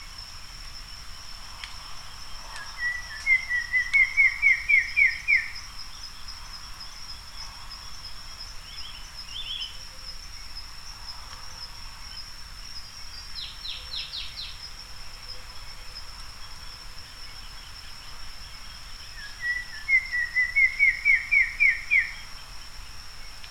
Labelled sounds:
White-browed Antpitta (Hylopezus ochroleucus)